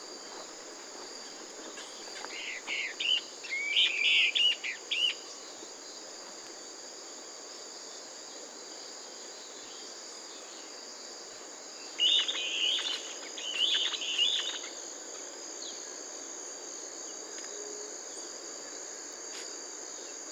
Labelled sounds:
Yellow-bellied Elaenia (Elaenia flavogaster)
- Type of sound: call